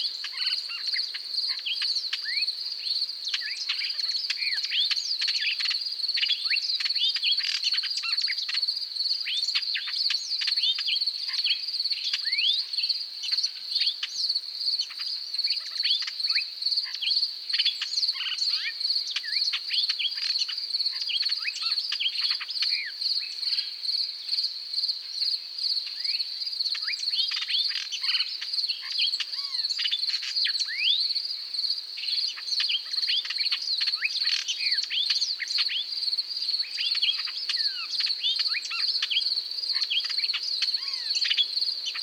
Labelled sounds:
Hooded Oriole (Icterus cucullatus)
- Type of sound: dawn song